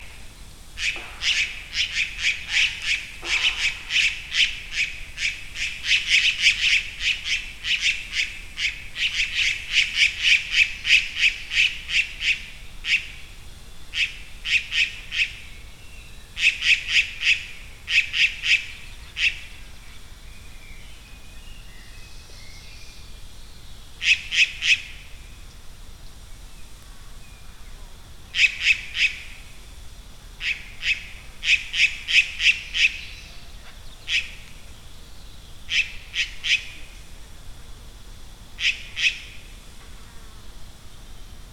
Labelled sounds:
Unicolored Jay (Aphelocoma unicolor)
- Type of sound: call
- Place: Lagos de Montebello, Chiapas, Mexico
- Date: 2003-04-12 11:00
- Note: ID certainty 100%. (Archiv. tape 166 side A track 24 seq. A)